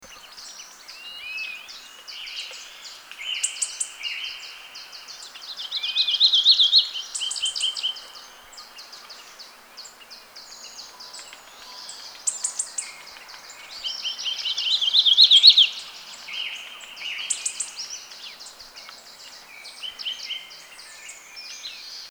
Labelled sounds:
Painted Whitestart (Myioborus pictus)
- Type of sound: song
- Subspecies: pictus
- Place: Durango Highway Km 185, Concordia, Sinaloa, Mexico
- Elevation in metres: 2000
- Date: 2015-04-15 09:28